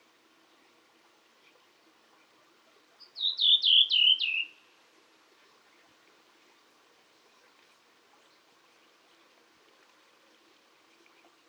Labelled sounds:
Redwing (Turdus iliacus)
- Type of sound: song